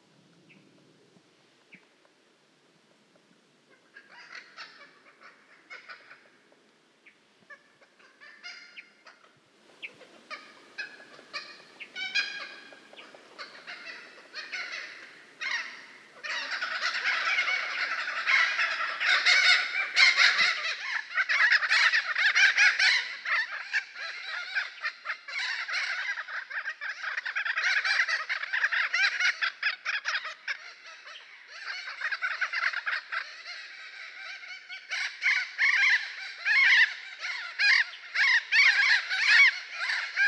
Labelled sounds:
Thick-billed Parrot (Rhynchopsitta pachyrhyncha)
- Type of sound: call